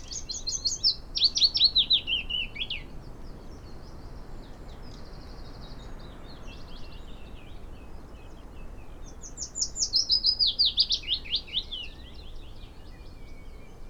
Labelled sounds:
Willow Warbler (Phylloscopus trochilus)
- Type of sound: song